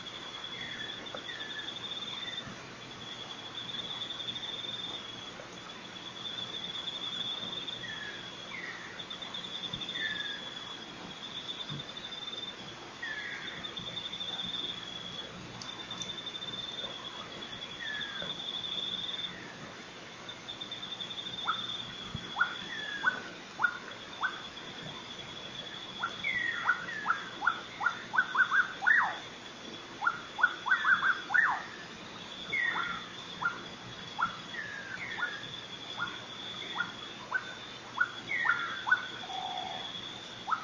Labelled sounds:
Pauraque (Nyctidromus albicollis)
- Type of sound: calls? song?